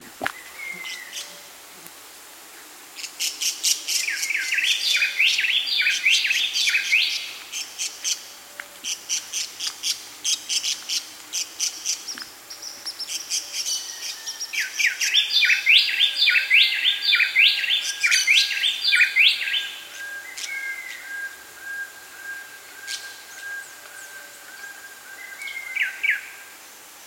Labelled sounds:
Golden-winged Parakeet (Brotogeris chrysoptera)
- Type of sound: call
- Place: Matoury, La Levée, French Guiana
- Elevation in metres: 10
- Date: 2018-09-28 09:00